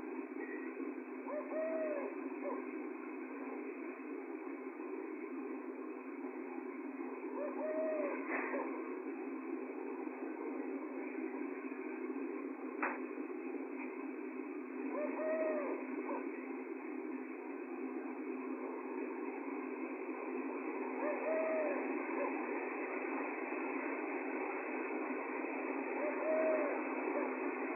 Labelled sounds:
Eurasian Collared Dove (Streptopelia decaocto)